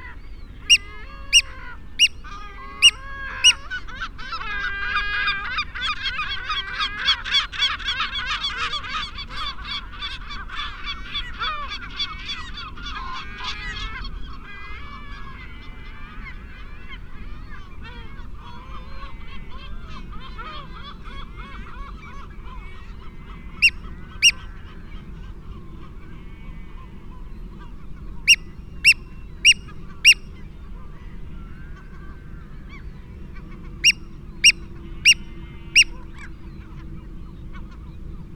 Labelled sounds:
Eurasian Oystercatcher (Haematopus ostralegus)